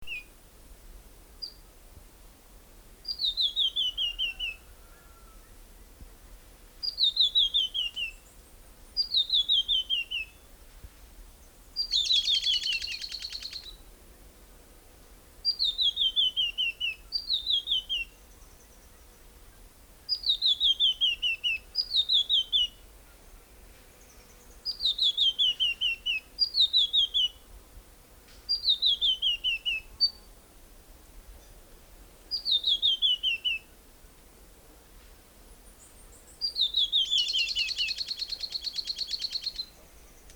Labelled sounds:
Masked Gnatcatcher (Polioptila dumicola)
- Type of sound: song
- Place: Catalão, State of Goiás, Brazil
- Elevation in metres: 850
- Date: 2018-08-27 16:30